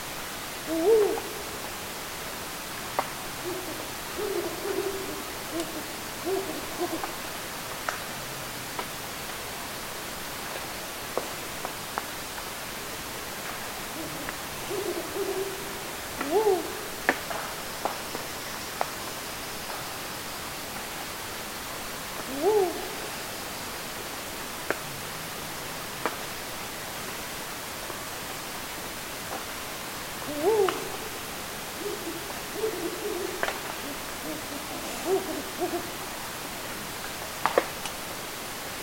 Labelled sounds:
African Wood Owl (Strix woodfordii)
- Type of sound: call